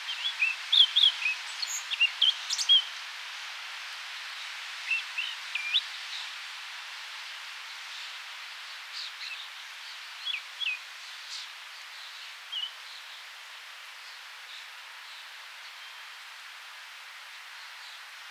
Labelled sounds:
Eurasian Blackcap (Sylvia atricapilla)
- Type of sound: song